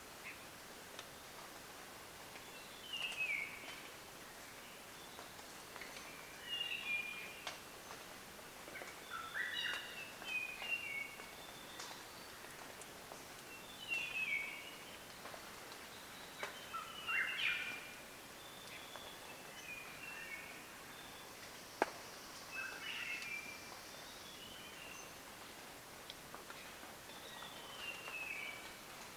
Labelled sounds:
Olive-flanked Ground Robin (Cossypha anomala)
- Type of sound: song